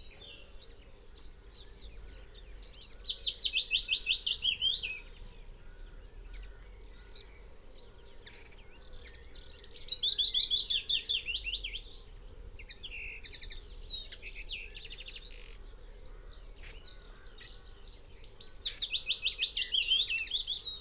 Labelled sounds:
Willow Warbler (Phylloscopus trochilus)
- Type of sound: song